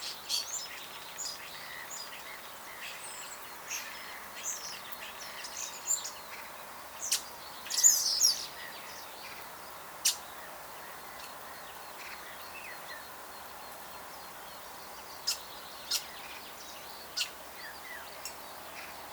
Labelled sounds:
Common Starling (Sturnus vulgaris)